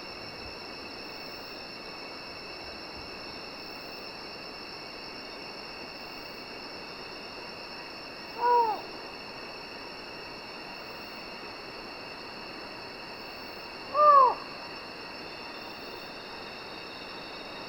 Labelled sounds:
Collared Forest Falcon (Micrastur semitorquatus)
- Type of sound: call